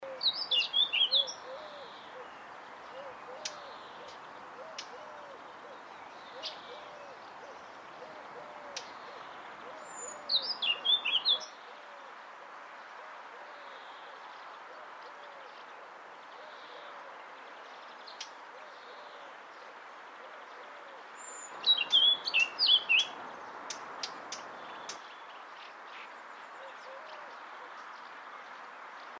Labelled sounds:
Eurasian Blackcap (Sylvia atricapilla)
- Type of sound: call, song
- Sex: male
- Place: parque del alamillo, sevilla, andalucía, Spain
- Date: 2015-04-15